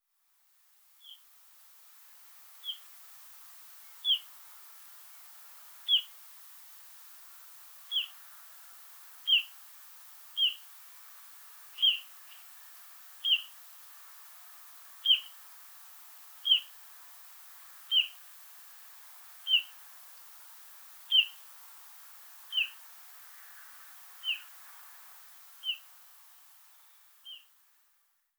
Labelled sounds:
Little Ringed Plover (Charadrius dubius)
- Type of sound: flight call
- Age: adult
- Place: Ida Gerhard, Netherlands
- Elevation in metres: 10
- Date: 2023-05-17 04:24